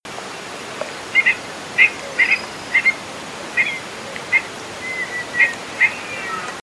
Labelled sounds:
Black-necked Stilt (Himantopus mexicanus)
- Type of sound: song
- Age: adult
- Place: Santa Rita do Novo Destino, Goiás, Chácara Jayrson, Brazil
- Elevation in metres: 500
- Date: 2021-09-08 6:48